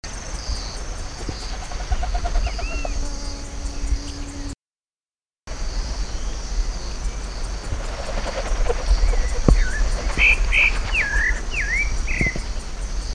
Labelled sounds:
Great Dusky Swift (Cypseloides senex)
- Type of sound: wing sounds
- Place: Aguará Ñu, Canindeyú, Paraguay
- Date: 1997-11-12 18:30